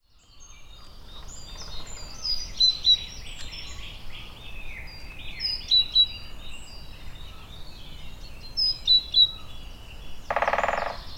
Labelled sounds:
Great Spotted Woodpecker (Dendrocopos major)
- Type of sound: drumming
- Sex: female, male
- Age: adult
- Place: Helen's Bay, North Down, Northern Ireland, United Kingdom
- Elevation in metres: 40
- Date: 2021-04-04 07:00
- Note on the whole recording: Drumming from a male Great Spotted Woodpecker - but also, very quietly, by a female. The pair moved from one drumming site (tall trees, the chosen tree for drumming was a sycamore) to another (mainly Scots Pine, beech, sycamore, oak). They were almost directly overhead, which enabled the sound of the female's drum to register in the recording (albeit faintly). You can hear her drums at 0:01, 0:53 and 1:04. She drums at other points too - but probably too faint to hear. Other birds include a Great Tit (such as at 0:02, 0:05, 0:08 and later in the clip) a Song Thrush (good in background at loud drumming at 0:25 and, later in the clip, you can discern a second singing Song Thrush). Various taps from one or other woodpecker are also audible, such as 1:22 and in the final few seconds